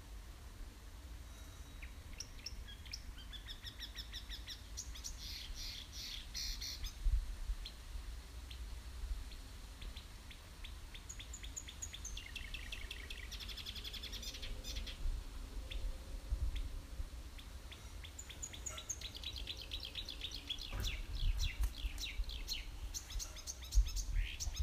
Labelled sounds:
Marsh Warbler (Acrocephalus palustris)
- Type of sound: song